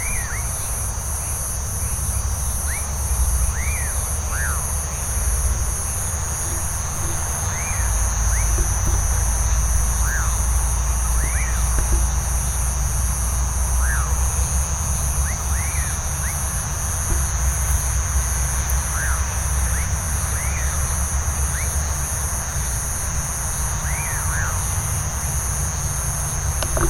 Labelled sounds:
Pauraque (Nyctidromus albicollis)
- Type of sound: song